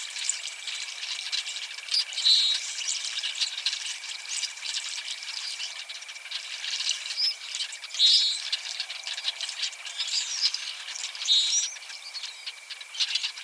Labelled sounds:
Brewer's Blackbird (Euphagus cyanocephalus)